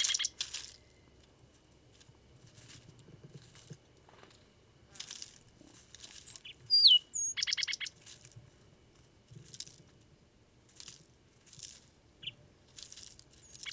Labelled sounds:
Green-tailed Towhee (Pipilo chlorurus)
- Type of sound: song